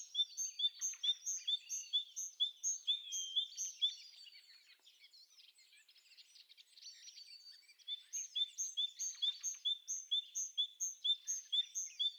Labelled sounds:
Great Tit (Parus major)
- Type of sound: song